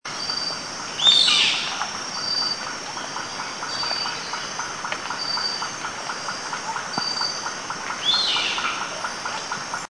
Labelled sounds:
Yellow-headed Caracara (Milvago chimachima)
- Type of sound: song
- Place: Pernambuco, Igarassu, Usina São José, Brazil
- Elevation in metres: 4
- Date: 2007-10-10